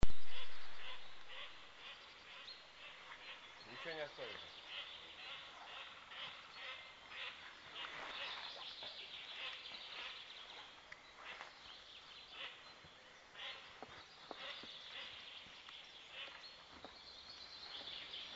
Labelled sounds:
Common Goldeneye (Bucephala clangula)
- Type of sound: flight call
- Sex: female
- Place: Gornomariyskiy rayon, Mari El Republic, Russian Federation
- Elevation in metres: 80
- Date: 2013-04-27 05:30